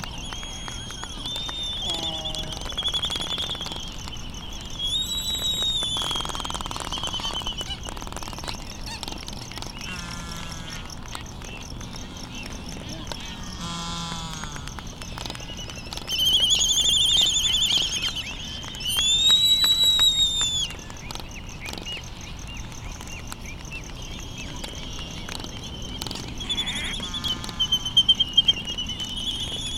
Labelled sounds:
Laysan Albatross (Phoebastria immutabilis)